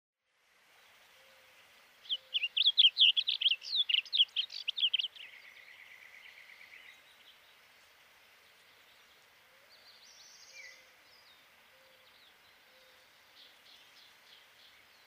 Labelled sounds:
Blue Grosbeak (Passerina caerulea)
- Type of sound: call, song
- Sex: male
- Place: Mission Trails Regional Park (from visitor center to Old Mission Dam area), San Diego, California, United States
- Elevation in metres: 80
- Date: 2011-06-13 06:48